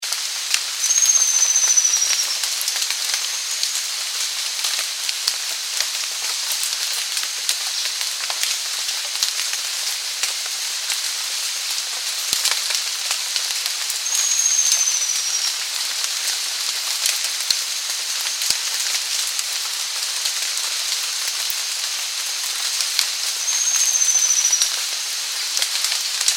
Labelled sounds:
Rufous-backed Stipplethroat (Epinecrophylla haematonota)
- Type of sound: song
- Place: Shiripuno Amazon Lodge, Huaorani reserve, border of Orellana and Pastaza, Ecuador
- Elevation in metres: 220
- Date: 2007-05-10 09:09